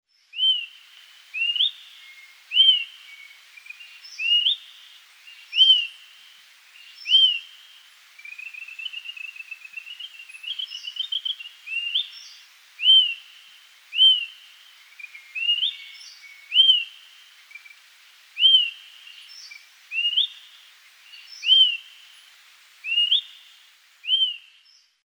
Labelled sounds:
Smoke-colored Pewee (Contopus fumigatus)
- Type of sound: dawn song
- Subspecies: ardosiacus
- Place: Napo: 'Cabañas San Isidro', 1-2 km SW Cosanga, Ecuador
- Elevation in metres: 2050